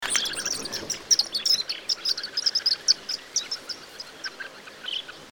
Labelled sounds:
White-rumped Sandpiper (Calidris fuscicollis)
- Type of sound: call
- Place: Belzoni, Humphreys County, Mississippi, United States
- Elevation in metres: 30
- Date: 2016-05-11 13:00
- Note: birds seen in converted catfish ponds. many shorebirds present